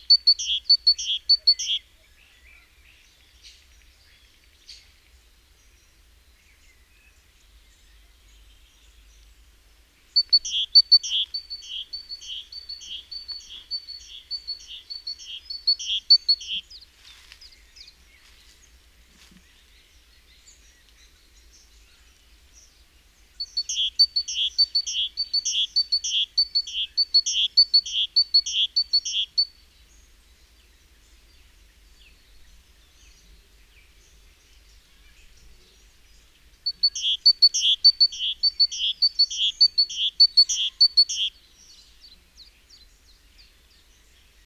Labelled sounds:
Great Tit (Parus major)
- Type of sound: song